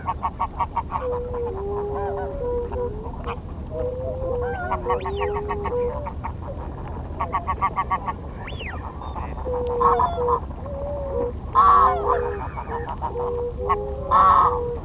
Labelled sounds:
Tundra Swan (Cygnus columbianus)
- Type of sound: call, nocturnal flight call, song
- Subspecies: bewickii
- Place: Arrondissement de Sarrebourg-Château-Salins (near Tarquimpol), Moselle, Grand Est, France
- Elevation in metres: 220
- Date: 2023-02-12 07:00